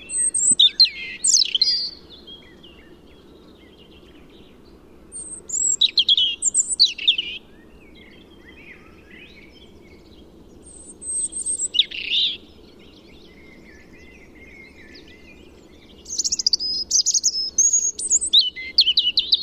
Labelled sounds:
European Robin (Erithacus rubecula)
- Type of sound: song